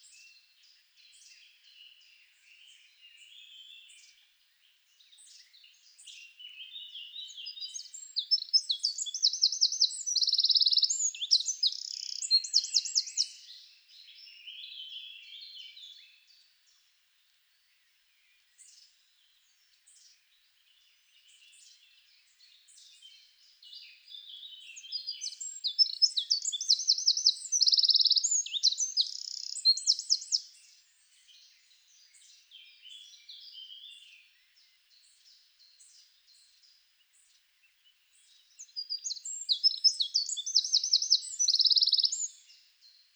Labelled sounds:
Eurasian Wren (Troglodytes troglodytes)
- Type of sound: song